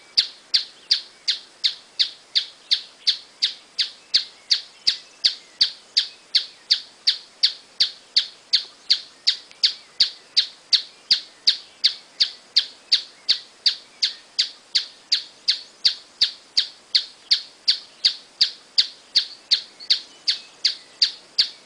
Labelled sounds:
Planalto Tapaculo (Scytalopus pachecoi)
- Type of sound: song